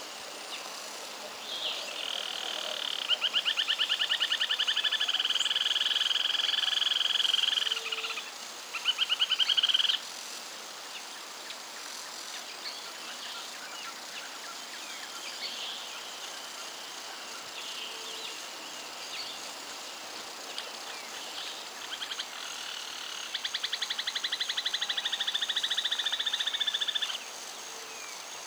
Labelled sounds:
Cinereous-breasted Spinetail (Synallaxis hypospodia)
- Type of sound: song, subsong
- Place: Rio Piauí, Pontes, Feliz Deserto, Alagoas, Brazil
- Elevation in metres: 20
- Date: 2024-01-20 6:00